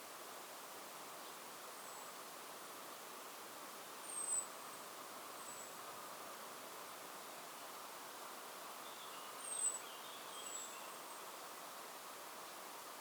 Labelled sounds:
European Robin (Erithacus rubecula)
- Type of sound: call